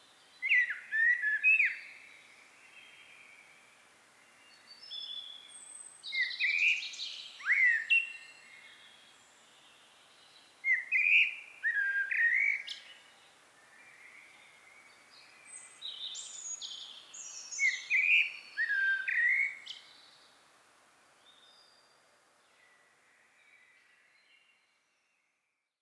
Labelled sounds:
Common Blackbird (Turdus merula)
- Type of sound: song